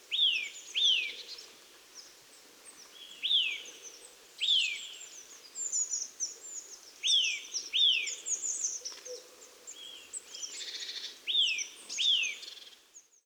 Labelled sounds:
Eurasian Nuthatch (Sitta europaea)
- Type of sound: song